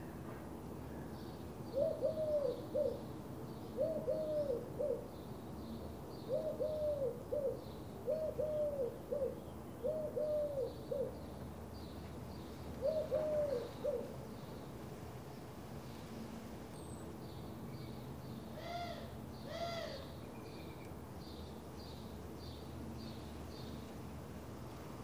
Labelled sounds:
Eurasian Collared Dove (Streptopelia decaocto)
- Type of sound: song
- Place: Arnhem, Arnhem, Gelderland, Netherlands
- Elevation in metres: 10
- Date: 2016-06-21 06:14